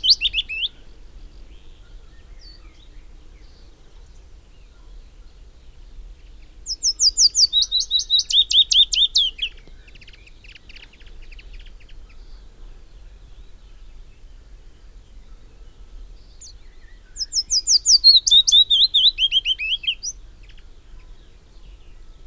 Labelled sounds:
Willow Warbler (Phylloscopus trochilus)
- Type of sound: song